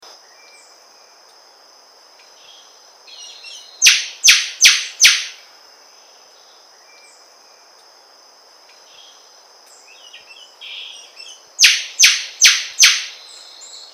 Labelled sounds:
Chestnut-backed Jewel-babbler (Ptilorrhoa castanonota)
- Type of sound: call
- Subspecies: castanonota
- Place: Arfak Mountains, Indonesia
- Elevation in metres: 1600
- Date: 2009-08-12